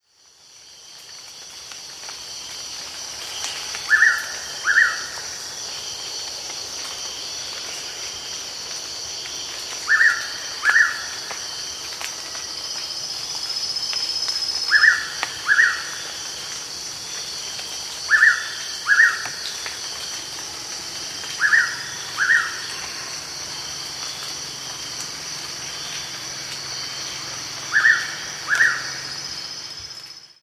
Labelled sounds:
Blue-winged Pitta (Pitta moluccensis)
- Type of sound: song
- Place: Na Hin Forest, Khammouane Province, Laos
- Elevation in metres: 190
- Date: 2019-05-12 06:00